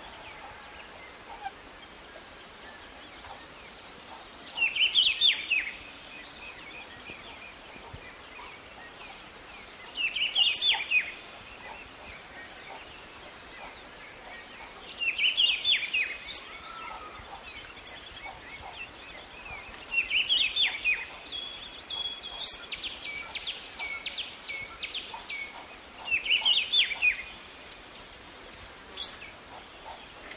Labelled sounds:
Rufous-browed Peppershrike (Cyclarhis gujanensis)
- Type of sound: song